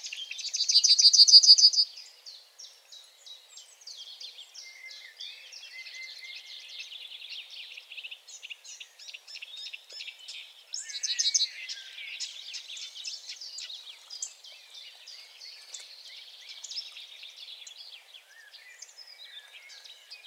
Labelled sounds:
Yellowhammer (Emberiza citrinella)